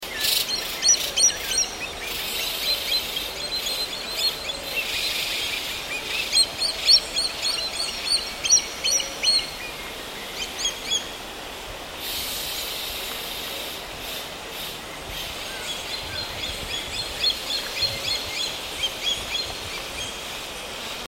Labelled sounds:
Common Black Hawk (Buteogallus anthracinus)
- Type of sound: call
- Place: Blanchiseusse Road, Trinidad & Tobago
- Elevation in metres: 600
- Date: 2008-07-26 12:30
- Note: Flight calls of a pair of birds